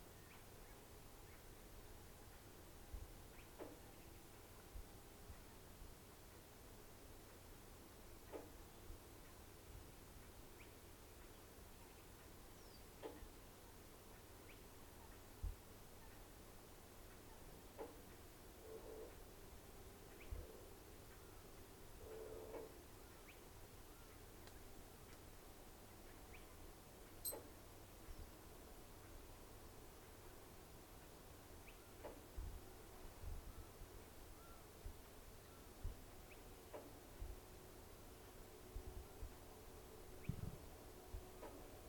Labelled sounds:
Spotted Crake (Porzana porzana)
- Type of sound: song